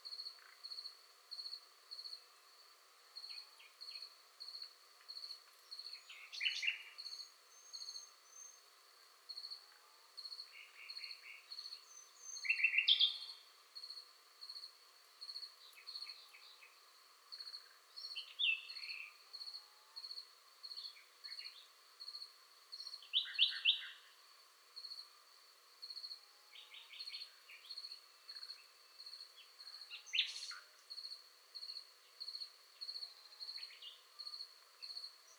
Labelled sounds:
Common Nightingale (Luscinia megarhynchos)